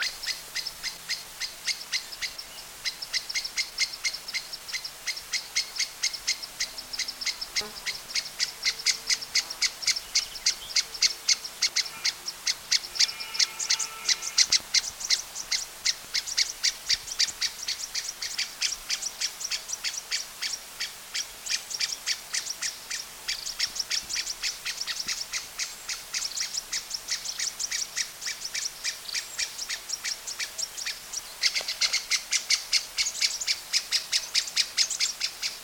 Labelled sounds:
White-collared Blackbird (Turdus albocinctus)
- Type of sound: alarm call
- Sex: male
- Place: Darjeeling, Darjeeling, West Bengal, India
- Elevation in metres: 2400
- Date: 1989-05-15 10:30
- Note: Two males mobbing Asian Barred Owlet- Glaucidium cuculoides, at edge of conifer forest, below summit